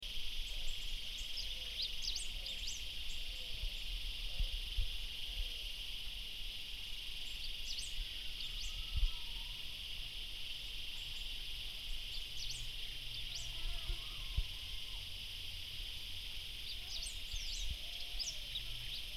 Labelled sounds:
Black-and-chestnut Warbling Finch (Poospiza whitii)
- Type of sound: song
- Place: Cerro Colorado, Tulumba, Córdoba, Argentina
- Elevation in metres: 500
- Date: 2017-01-22 10:00